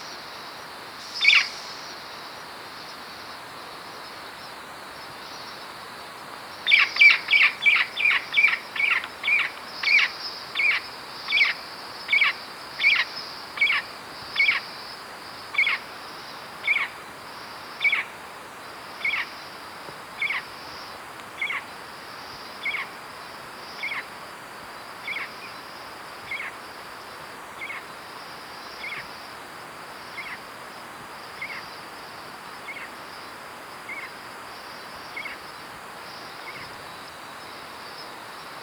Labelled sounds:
Yellow-faced Parrot (Alipiopsitta xanthops)
- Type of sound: call, flight call
- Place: Rio Jacuba, Parque Nacional das Emas, Mineiros, Goiás, Brazil
- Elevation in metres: 800
- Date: 1997-07-10 17:15
- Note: DCB 170-1